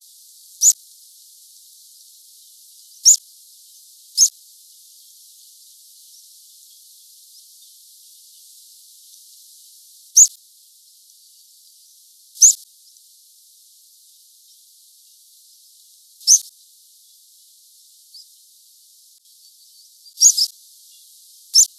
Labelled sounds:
Water Pipit (Anthus spinoletta)
- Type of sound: flight call
- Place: Larrau, Pyrénées-Atlantiques, Aquitaine, France
- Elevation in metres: 1400
- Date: 2013-07-30 10:00